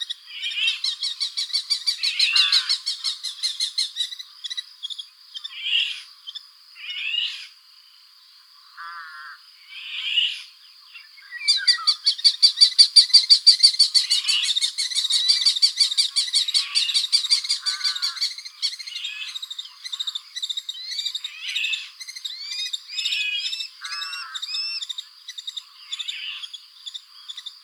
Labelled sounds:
Red-footed Falcon (Falco vespertinus)